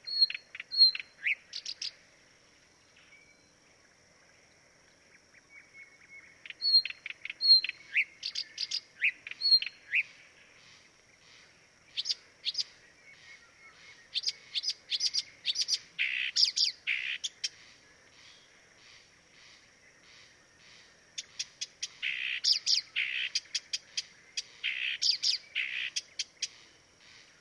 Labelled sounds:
Blyth's Reed Warbler (Acrocephalus dumetorum)
- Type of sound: song